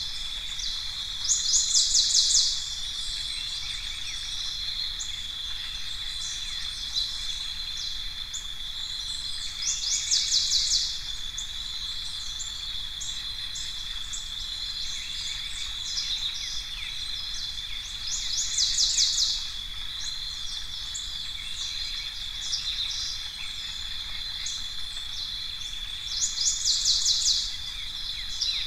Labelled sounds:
Golden-crowned Warbler (Basileuterus culicivorus)
- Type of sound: song
- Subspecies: olivascens
- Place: Hacienda San Fernando, Caripe., Monagas 1100 -, Venezuela
- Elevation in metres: 1200
- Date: 2003-08-02 06:00